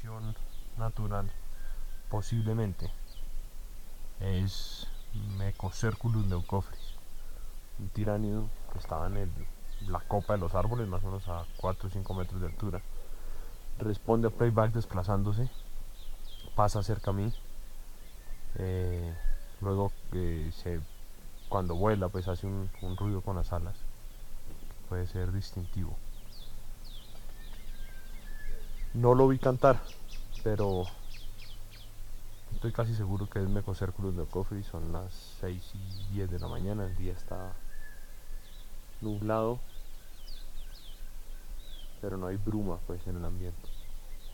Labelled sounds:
White-throated Tyrannulet (Mecocerculus leucophrys)